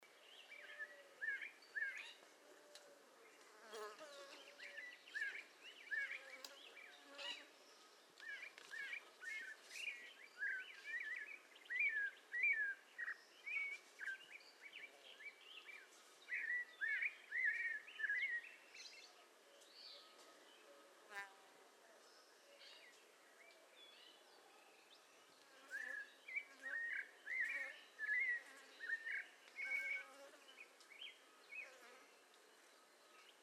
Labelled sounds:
Rufous-backed Thrush (Turdus rufopalliatus)
- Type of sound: song
- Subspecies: rufopalliatus
- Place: Cañón Cieneguilla, Alamos, Sonora, MX, Mexico
- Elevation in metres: 400
- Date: 2018-07-22 08:18
- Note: quiet song for a short period before it moved off; from the canopy of the TDF; another in the background